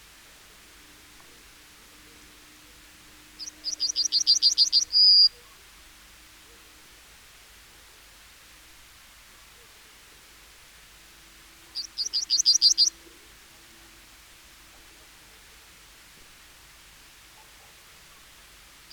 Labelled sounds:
Yellowhammer (Emberiza citrinella)